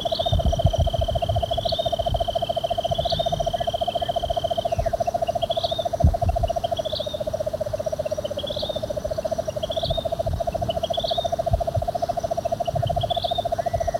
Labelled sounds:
Lesser Nighthawk (Chordeiles acutipennis)
- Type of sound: song